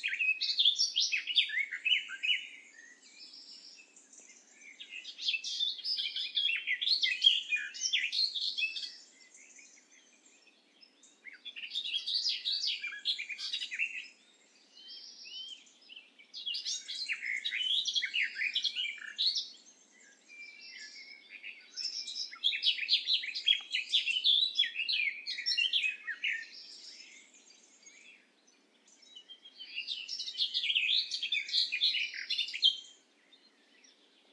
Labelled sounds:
Garden Warbler (Sylvia borin)
- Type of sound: song